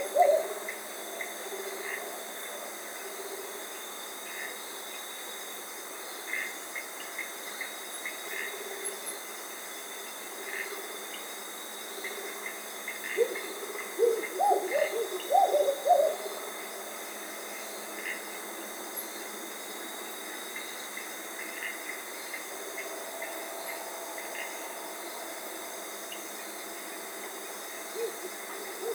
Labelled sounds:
African Wood Owl (Strix woodfordii)